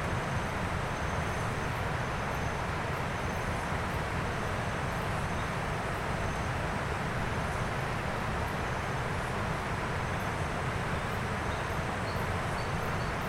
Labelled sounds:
Olive Sunbird (Cyanomitra olivacea)
- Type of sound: song